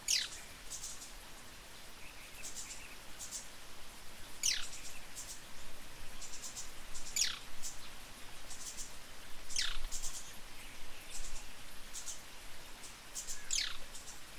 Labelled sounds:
White-bearded Manakin (Manacus manacus)
- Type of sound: call
- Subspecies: gutturosus
- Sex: female
- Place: Rio Bonito de Baixo - Nova Friburgo - RJ, Brazil
- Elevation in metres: 850
- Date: 2015-08-16 11:30